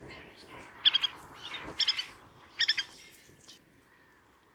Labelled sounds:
Collared Pratincole (Glareola pratincola)
- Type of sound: call, flight call
- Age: juvenile
- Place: Vauvert, Gard, Occitanie, France
- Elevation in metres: 0
- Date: 2017-07-22 06:30